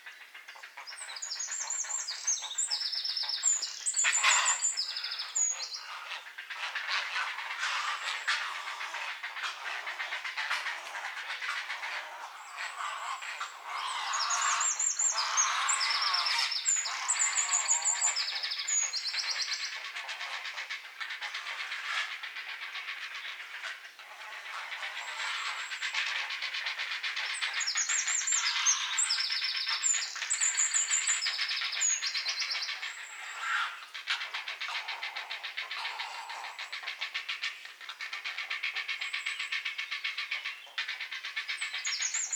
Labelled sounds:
Grey Heron (Ardea cinerea)